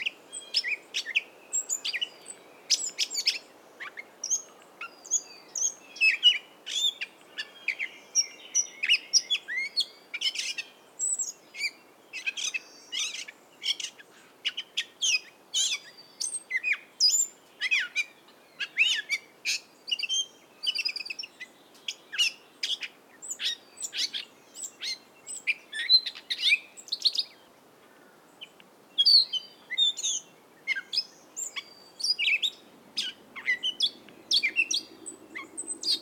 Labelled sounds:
Grey Catbird (Dumetella carolinensis)
- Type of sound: song
- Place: Manomet Bird Observatory, Manomet, Plymouth County, Massachusetts, United States
- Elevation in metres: 20
- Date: 2010-05-10